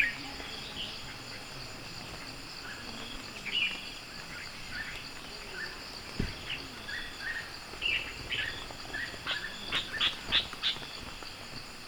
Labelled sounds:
Red-whiskered Bulbul (Pycnonotus jocosus)